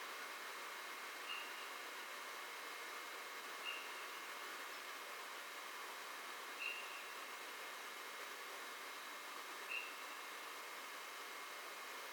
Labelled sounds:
Little Owl (Athene noctua)
- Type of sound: nocturnal flight call